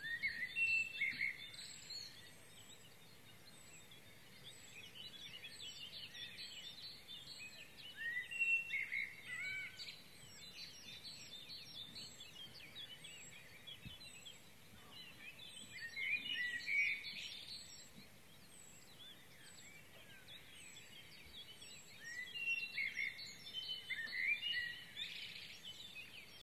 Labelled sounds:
Common Blackbird (Turdus merula)
- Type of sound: song